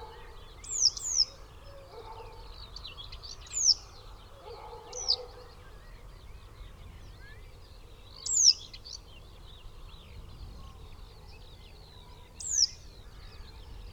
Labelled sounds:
Western Yellow Wagtail (Motacilla flava)
- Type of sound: call